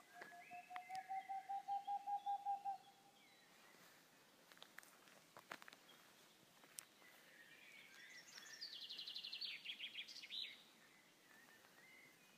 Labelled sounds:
Boreal Owl (Aegolius funereus)
- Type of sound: song
- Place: Olšany, Vyškov, Jihomoravský kraj, Czech Republic
- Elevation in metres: 500
- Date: 2016-05-10 20:00